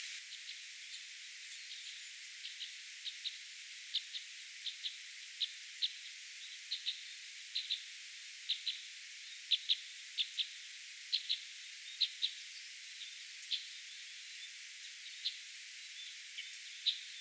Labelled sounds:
Red Crossbill (Loxia curvirostra)
- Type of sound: flight call
- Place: Siebentischwald, Augsburg, Bavarian Swabia, Bavaria(katta 1), Germany
- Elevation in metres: 500
- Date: 2016-02-14 07:00